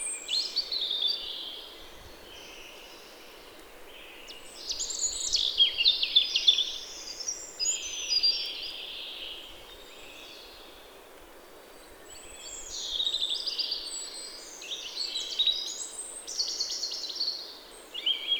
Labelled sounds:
European Robin (Erithacus rubecula)
- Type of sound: song